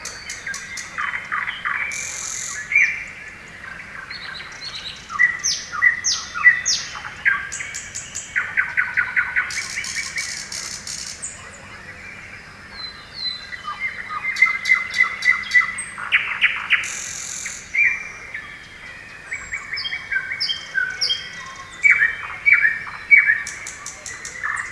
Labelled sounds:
Thrush Nightingale (Luscinia luscinia)
- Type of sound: song